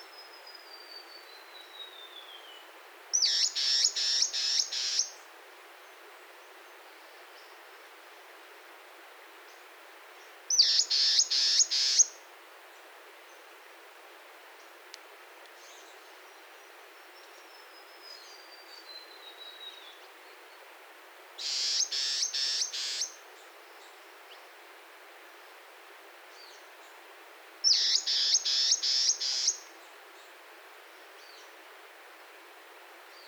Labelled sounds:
Rufous-tailed Antbird (Drymophila genei)
- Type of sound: song